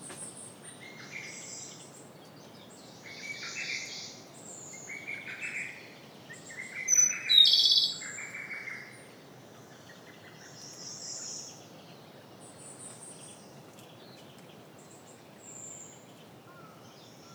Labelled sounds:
Large-billed Crow (Corvus macrorhynchos)
- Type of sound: call